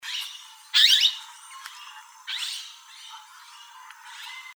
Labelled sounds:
Orange-cheeked Parrot (Pyrilia barrabandi)
- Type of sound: call, subsong
- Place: Huitora, Colombia
- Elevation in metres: 170
- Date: 2020-11-17 08:30